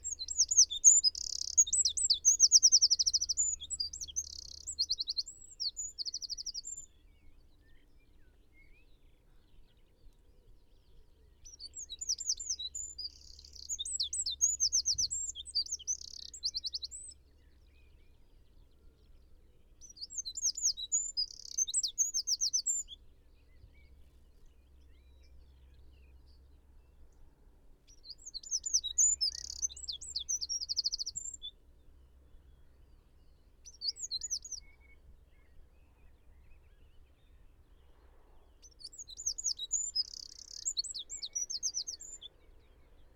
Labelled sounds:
Eurasian Wren (Troglodytes troglodytes)
- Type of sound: song
- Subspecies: troglodytes
- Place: Ryedale District (near West Lutton), North Yorkshire, England, United Kingdom
- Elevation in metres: 90
- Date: 2018-03-30 06:26